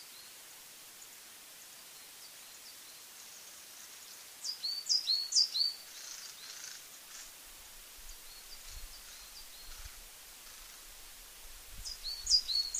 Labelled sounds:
Mistle Thrush (Turdus viscivorus)